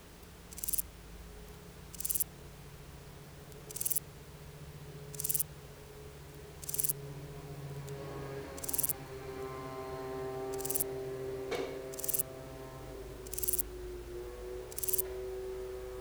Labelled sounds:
Sardinian Straw Grasshopper (Euchorthippus sardous)
- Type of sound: calling song